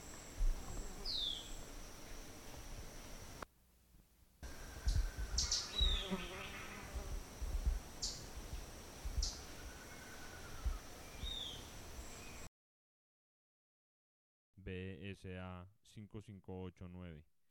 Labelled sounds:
Black-throated Antbird (Myrmophylax atrothorax)